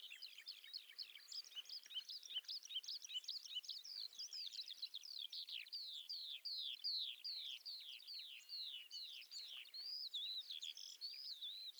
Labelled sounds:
Eurasian Skylark (Alauda arvensis)
- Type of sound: song